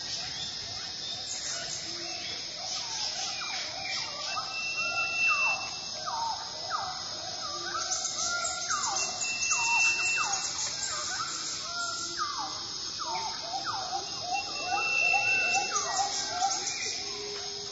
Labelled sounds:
Amboyna Cuckoo-Dove (Macropygia amboinensis)
- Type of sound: song